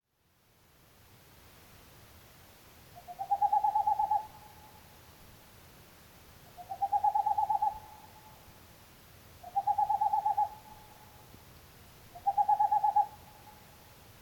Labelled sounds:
Boreal Owl (Aegolius funereus)
- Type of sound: song
- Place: Vainikkala, Lappeenranta, South Karelia, Finland
- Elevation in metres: 40
- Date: 2022-03-13 20:50